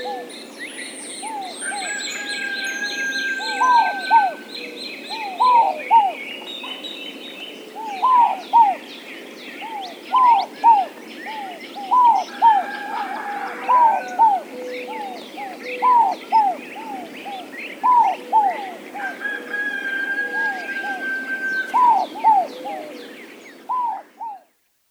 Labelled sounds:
Inca Dove (Columbina inca)